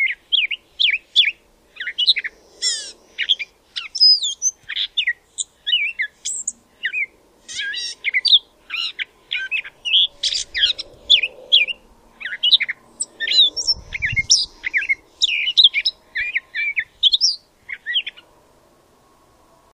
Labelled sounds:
Grey Catbird (Dumetella carolinensis)
- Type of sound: song